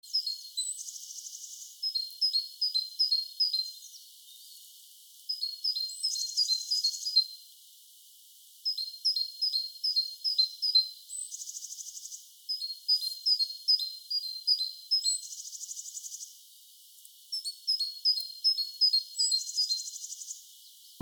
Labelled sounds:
Eurasian Blue Tit (Cyanistes caeruleus)
- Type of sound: song
- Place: Cheboksary, gorod Cheboksary, Республика Чувашская - Чувашия, Russian Federation
- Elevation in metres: 190
- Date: 2014-03-22 11:30